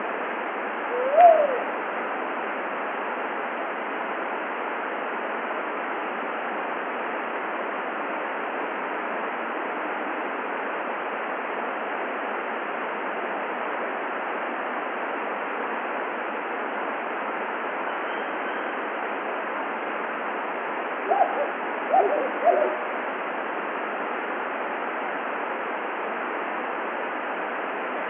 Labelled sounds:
African Wood Owl (Strix woodfordii)
- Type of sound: call
- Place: Mafuta_camp_site_forest_edge_near_Mafuta_village_South_Ukingu_(aka_Nguru)_Tanzania, Tanzania
- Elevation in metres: 603
- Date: 2021-08-15 5:16